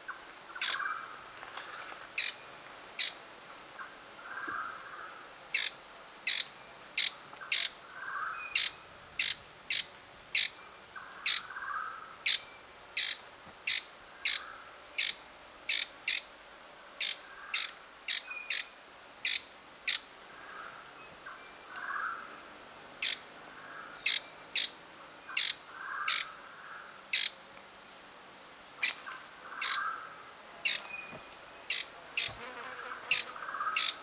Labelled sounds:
Sunda Bush Warbler (Horornis vulcanius)
- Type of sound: call